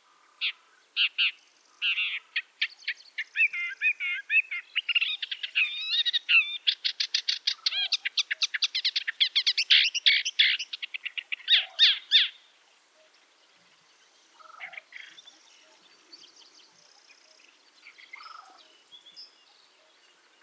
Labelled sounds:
Thick-billed Warbler (Arundinax aedon)
- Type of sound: song